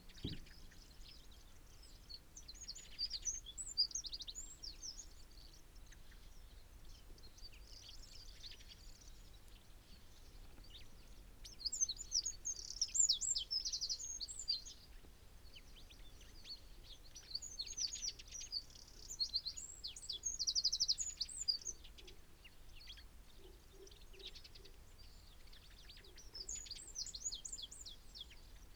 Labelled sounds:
Eurasian Wren (Troglodytes troglodytes)
- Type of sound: song